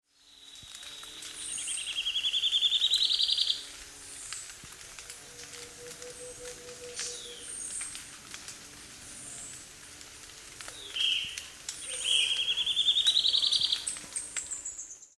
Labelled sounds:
Rufous Gnateater (Conopophaga lineata)
- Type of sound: song
- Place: São José dos Pinhais, São José dos Pinhais, Paraná, Brazil
- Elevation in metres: 900
- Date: 2015-03-09 08:00